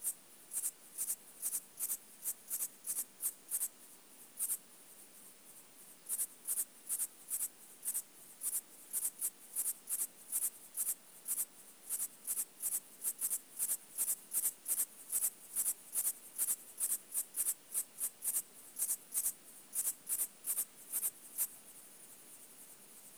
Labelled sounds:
Liara magna
- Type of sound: calling song